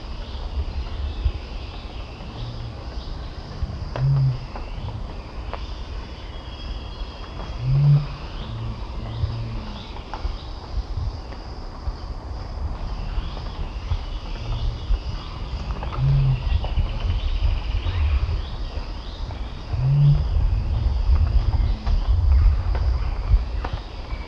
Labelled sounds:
Razor-billed Curassow (Mitu tuberosum)
- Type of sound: song